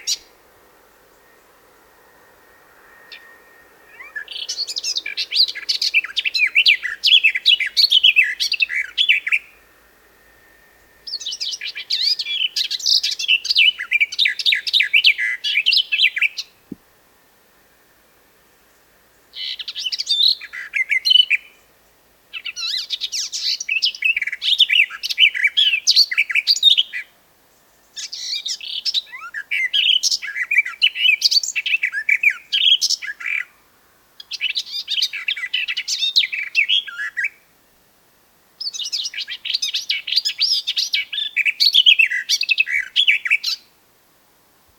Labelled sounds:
Garden Warbler (Sylvia borin)
- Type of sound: song